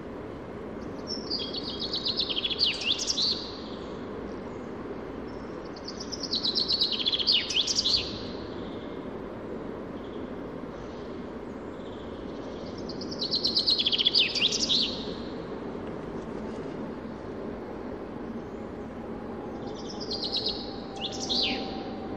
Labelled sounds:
Common Chaffinch (Fringilla coelebs)